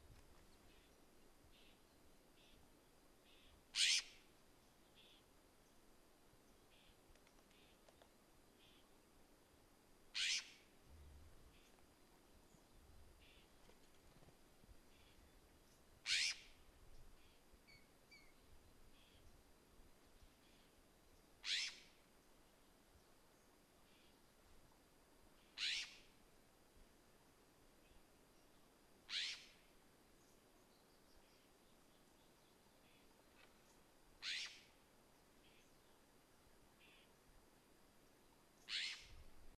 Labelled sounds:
California Scrub Jay (Aphelocoma californica)
- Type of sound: call